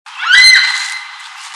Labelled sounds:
Tickell's Brown Hornbill (Anorrhinus tickelli)
- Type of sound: call
- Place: Kaengkrachan, 2nd stream, Petchaburi, Thailand
- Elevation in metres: 140
- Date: 2018-01-13 12:00